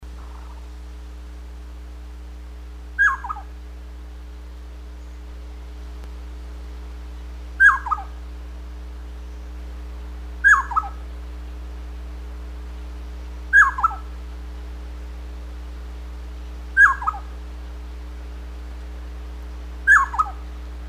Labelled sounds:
Black-necklaced Scimitar Babbler (Erythrogenys erythrocnemis)
- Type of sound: song?
- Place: near Wulu, Taiwan
- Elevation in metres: 650
- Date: 2009-04-20 14:00